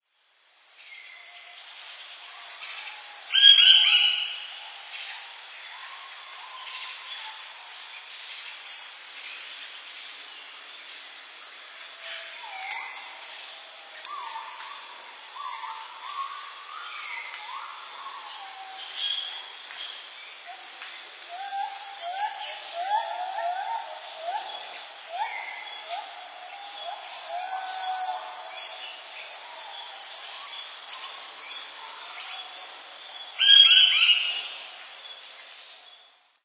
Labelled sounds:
Crimson-winged Woodpecker (Picus puniceus)
- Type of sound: call
- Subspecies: observandus
- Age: adult
- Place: Johor, Panti Forest Reserve, Malaysia
- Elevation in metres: 10
- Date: 2014-01-18 10:00